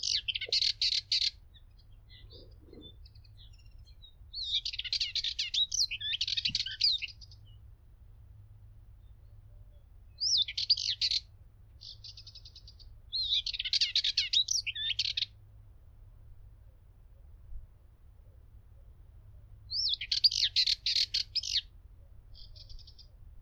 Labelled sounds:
Sardinian Warbler (Curruca melanocephala)
- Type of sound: song
- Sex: male
- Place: Narbolia, Provincia di Oristano, Sardegna, Italy
- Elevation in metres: 10
- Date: 2016-06-26 10:00